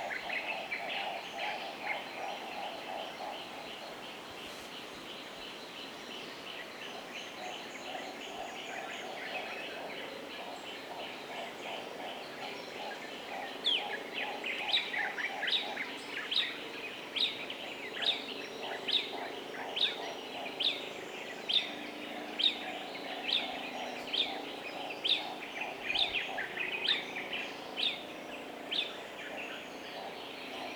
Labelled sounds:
Least Honeyguide (Indicator exilis)
- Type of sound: song